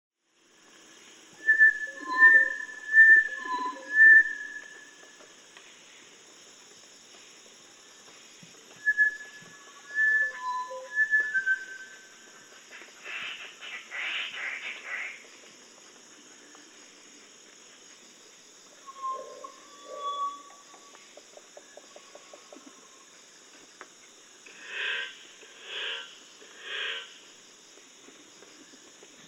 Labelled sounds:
Bornean Black Magpie (Platysmurus aterrimus)
- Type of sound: call
- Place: Kawag Danum, Sabah, Borneo, Malaysia
- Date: 2017-02-16 07:00